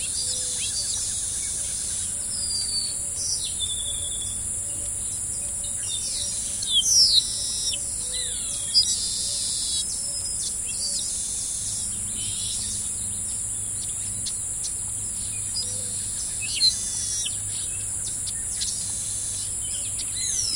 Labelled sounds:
Yellow-hooded Blackbird (Chrysomus icterocephalus)